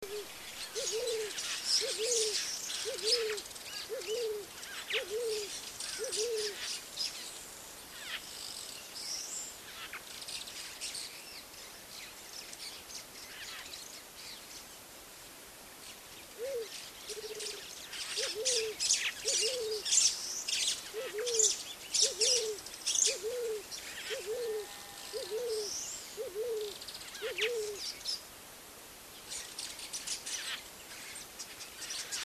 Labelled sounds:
Mourning Collared Dove (Streptopelia decipiens)
- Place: American Campsite, Langano, Ethiopia
- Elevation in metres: 1666
- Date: 2010-02-28